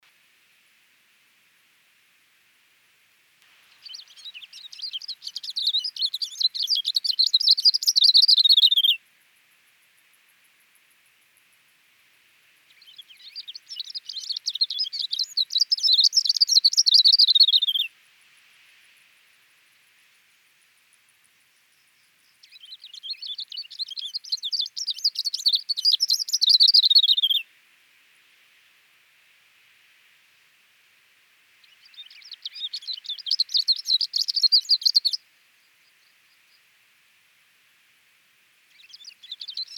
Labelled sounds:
Cape Grassbird (Sphenoeacus afer)
- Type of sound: song
- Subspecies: afer
- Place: Cape of Good Hope NP, Western Cape, South Africa
- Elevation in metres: 120
- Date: 2019-10-18 08:43